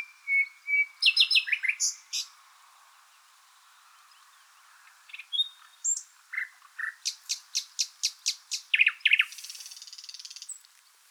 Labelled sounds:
Thrush Nightingale (Luscinia luscinia)
- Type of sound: song